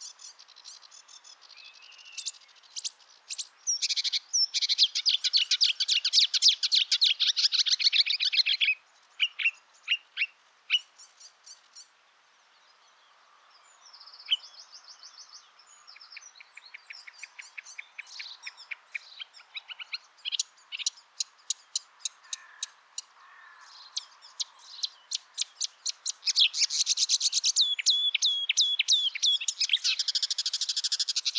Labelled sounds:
Marsh Warbler (Acrocephalus palustris)
- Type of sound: song